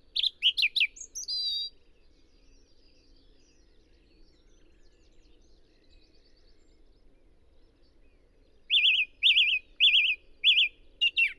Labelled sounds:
Song Thrush (Turdus philomelos)
- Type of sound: song